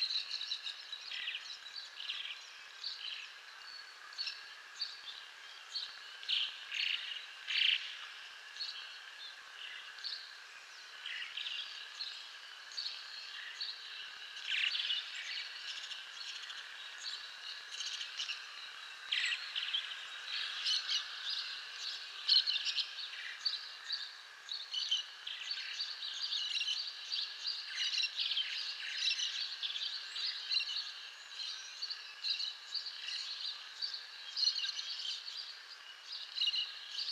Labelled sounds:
Southern Martin (Progne elegans)
- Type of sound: call